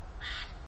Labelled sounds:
Eurasian Jay (Garrulus glandarius)
- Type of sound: call
- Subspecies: glandarius
- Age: adult
- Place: Gmina Kęty (near Kęty), Powiat oświęcimski, Małopolskie, Poland
- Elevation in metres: 280
- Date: 2021-12-20 14:10